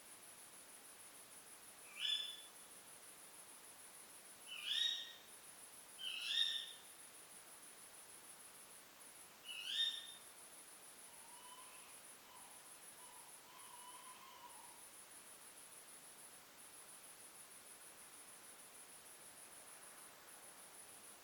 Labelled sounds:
Tawny Owl (Strix aluco)
- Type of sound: flight call
- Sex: female, male
- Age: adult
- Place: Wilhelminaoord, Westerveld, Drenthe, Netherlands
- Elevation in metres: 10
- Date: 2022-08-20 23:07
- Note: Interaction between female an male